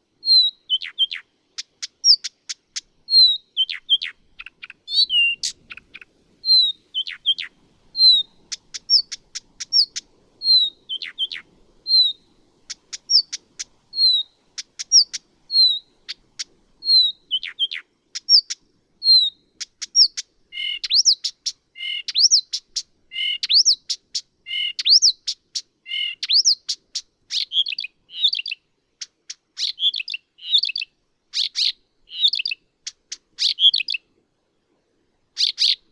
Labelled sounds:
Blyth's Reed Warbler (Acrocephalus dumetorum)
- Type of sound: song